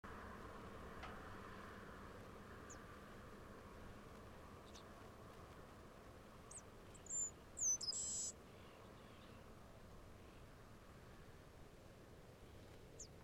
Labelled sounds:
White-browed Blackbird (Leistes superciliaris)
- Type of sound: song
- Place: Rocha, Uruguay
- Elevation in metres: 40
- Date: 2016-01-30 14:00
- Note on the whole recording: perching in a fence on the side of route 10 in front of the entrance to Balneario San Antonio